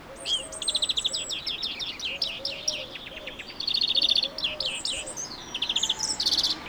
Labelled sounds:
European Greenfinch (Chloris chloris)
- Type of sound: song
- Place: Arrondissement de Lille (prors de Forest-sur-Marque), Nord, Hauts-de-France, France
- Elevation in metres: 30
- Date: 2024-03-21 13:30